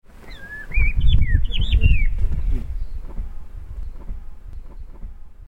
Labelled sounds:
Plain Laughingthrush (Pterorhinus davidi)
- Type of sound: song
- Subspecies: concolor
- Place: Zoige Grassland, Sichuan, near Flower Lake, China
- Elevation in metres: 3600
- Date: 2017-06-06 17:00